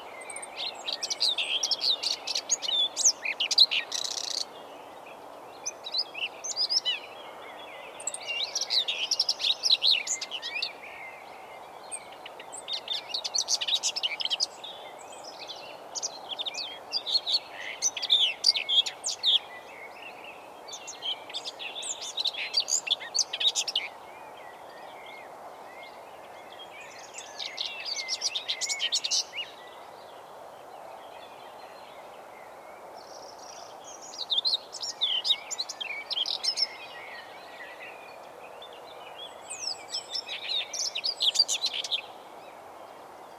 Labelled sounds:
Common Whitethroat (Curruca communis)